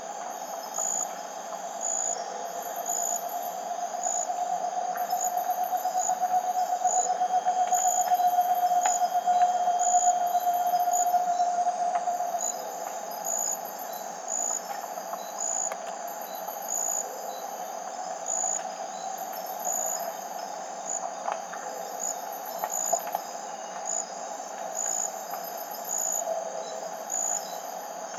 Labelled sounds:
Tawny-bellied Screech Owl (Megascops watsonii)
- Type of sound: song
- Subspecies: stangiae
- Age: adult
- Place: Portel, state of Pará., Brazil
- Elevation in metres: 70
- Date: 2021-09-17 04:00